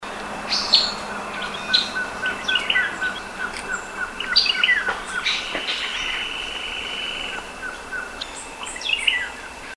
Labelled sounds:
White-bellied Wren (Uropsila leucogastra)
- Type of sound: song
- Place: Tikal National Park, entrance road, Peten, Guatemala
- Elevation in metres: 240
- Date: 2013-03-11 10:00
- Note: Moving through thick understory next to the road